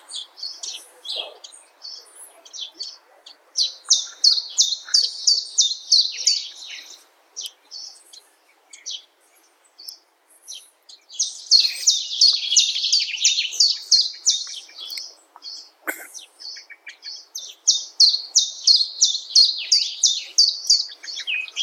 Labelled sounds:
Common Chiffchaff (Phylloscopus collybita)